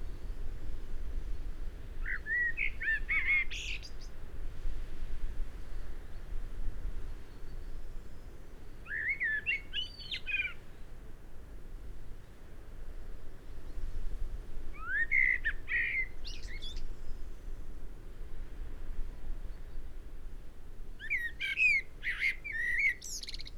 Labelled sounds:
Common Blackbird (Turdus merula)
- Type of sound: song